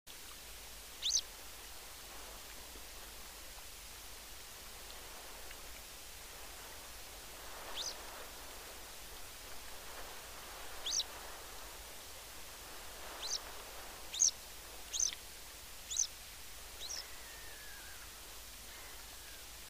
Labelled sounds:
Western Yellow Wagtail (Motacilla flava)
- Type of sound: flight call
- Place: salinas de bonanza, sanlúcar de barrameda, cádiz, andalucía, Spain
- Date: 2016-08-07